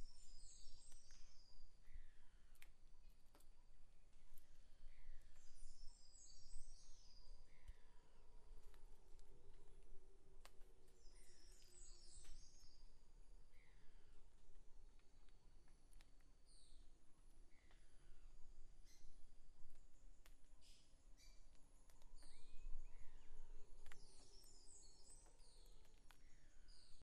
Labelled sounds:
Ochraceous Wren (Troglodytes ochraceus)
- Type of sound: song